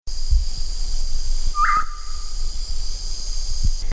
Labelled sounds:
Black-capped Tinamou (Crypturellus atrocapillus)
- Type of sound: song
- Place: Amazonia Lodge, Alto Madre de Dios, Peru
- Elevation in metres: 500
- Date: 2003-09-05 15:30
- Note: Called every second minute